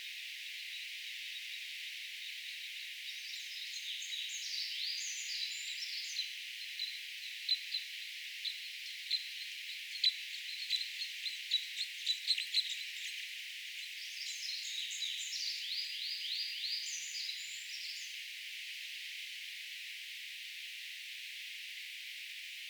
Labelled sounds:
Olive-backed Pipit (Anthus hodgsoni)
- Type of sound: song